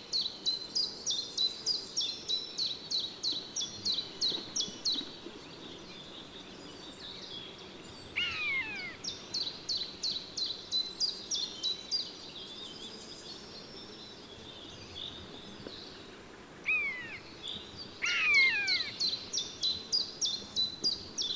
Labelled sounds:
Common Buzzard (Buteo buteo)